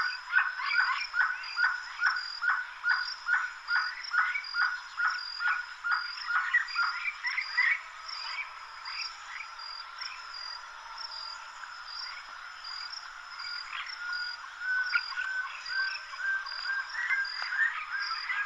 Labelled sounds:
Two-banded Puffbird (Hypnelus bicinctus)
- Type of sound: song